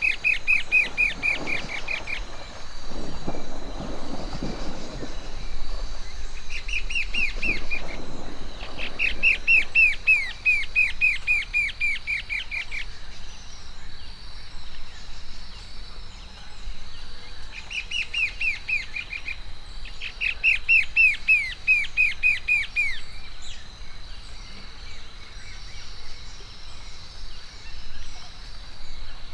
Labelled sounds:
Silvery-flanked Antwren (Myrmotherula luctuosa)